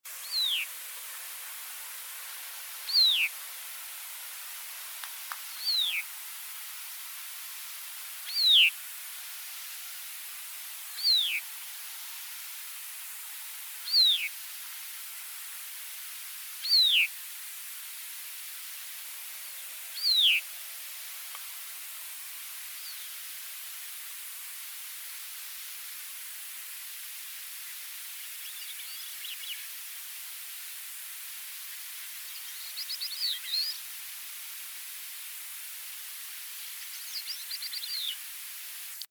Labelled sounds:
Grey-cheeked Thrush (Catharus minimus)
- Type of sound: call, song
- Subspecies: aliciae
- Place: Safety Lagoon Rd, Nome, AK, United States
- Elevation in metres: 5
- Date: 1999-06-13 23:50